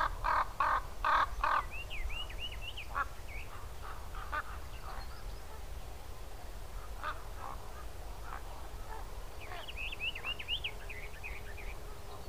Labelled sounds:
Northern Raven (Corvus corax)
- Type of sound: song